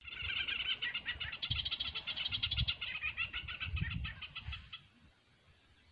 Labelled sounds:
Northern Brownbul (Phyllastrephus strepitans)
- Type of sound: call
- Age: adult
- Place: Lake Chala, Taveta, Taita-Taveta County, Kenya
- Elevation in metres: 950
- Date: 2022-07-01 15:53